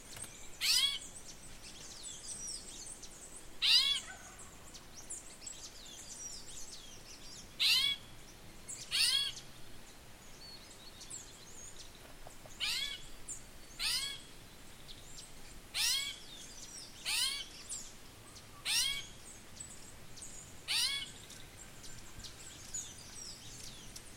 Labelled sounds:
Golden-winged Cacique (Cacicus chrysopterus)
- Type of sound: call
- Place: Brejal, Bananal, São Paulo, Brazil
- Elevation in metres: 1200
- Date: 2016-07-24 06:30
- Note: The bird was sucking the nectar from the flower of a tree along the road